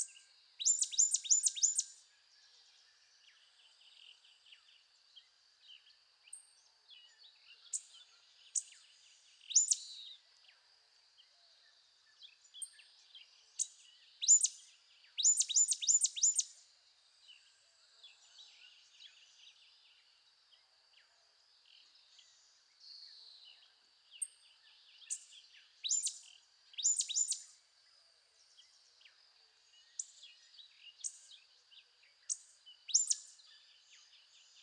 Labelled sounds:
Bridled Sparrow (Peucaea mystacalis)
- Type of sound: song